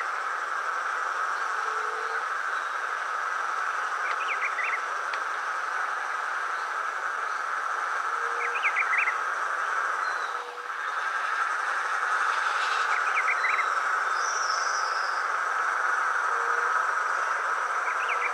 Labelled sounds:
Greater Ani (Crotophaga major)